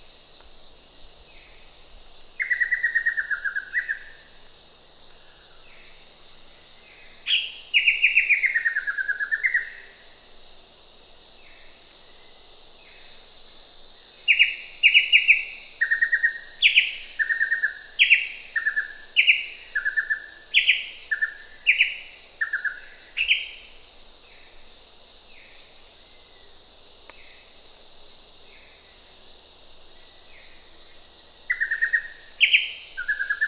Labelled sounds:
Greater Racket-tailed Drongo (Dicrurus paradiseus)
- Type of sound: song